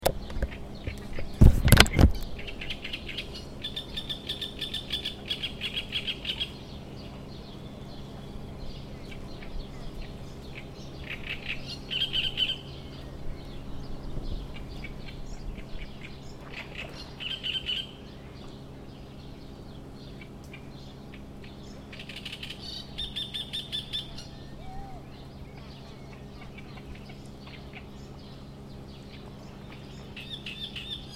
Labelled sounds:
Great Reed Warbler (Acrocephalus arundinaceus)
- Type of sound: song
- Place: Aix-les-Bains, Savoie, Auvergne-Rhône-Alpes, France
- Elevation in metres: 240
- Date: 2018-05-21 14:00